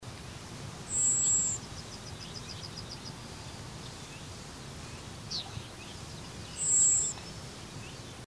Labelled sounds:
Yellowhammer (Emberiza citrinella)
- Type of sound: alarm call
- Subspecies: citrinella
- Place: Keldsnor, Denmark
- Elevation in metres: 1
- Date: 1986-07-05
- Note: Tape ref. B_287-290